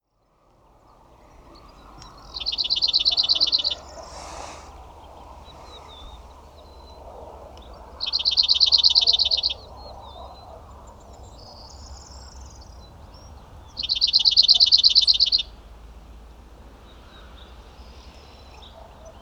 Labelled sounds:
Cirl Bunting (Emberiza cirlus)
- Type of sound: song
- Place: Paludi, Provincia di Cosenza, Calabria, Italy
- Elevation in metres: 340
- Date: 2022-04-13 18:23